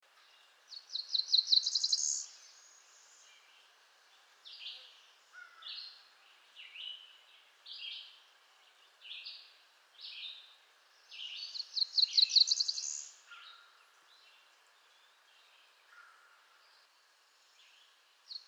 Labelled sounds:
Cerulean Warbler (Setophaga cerulea)
- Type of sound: song
- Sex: male
- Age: adult
- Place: Pulltite Campground, Ozark National Scenic Riverways, Missouri, United States
- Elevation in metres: 240
- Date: 2023-05-21 15:56
- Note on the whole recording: singing while foraging 25 m up in the canopy of tall, deciduous forest; interval shortened at 0:16; best after 0:37